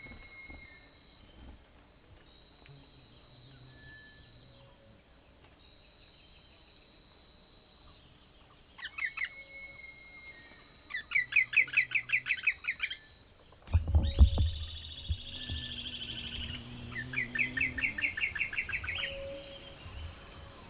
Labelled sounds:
Dusky Antbird (Cercomacroides tyrannina)